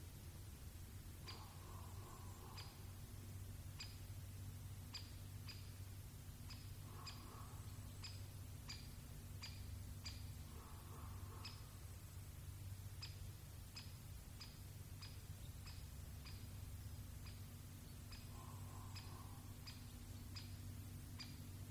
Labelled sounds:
Northern Raven (Corvus corax)
- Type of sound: call